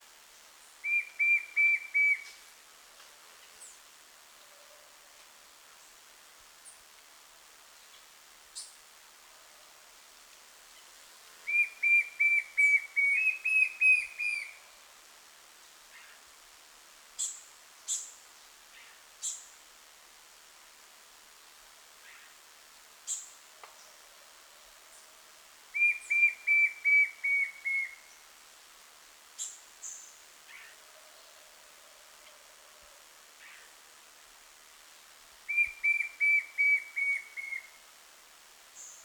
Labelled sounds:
White-shouldered Fire-eye (Pyriglena leucoptera)
- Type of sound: song
- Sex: female, male
- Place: Doutor Pedrinho, Santa Catarina, Brazil
- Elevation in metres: 500
- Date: 2016-04-05 14:00